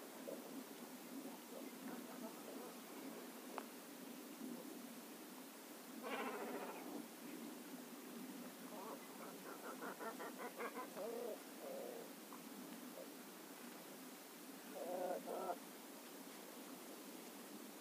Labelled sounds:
Great Cormorant (Phalacrocorax carbo)
- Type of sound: call